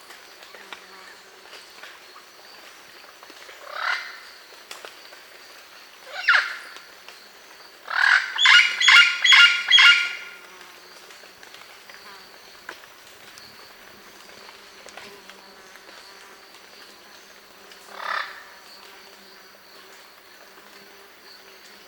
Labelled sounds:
Orange-winged Amazon (Amazona amazonica)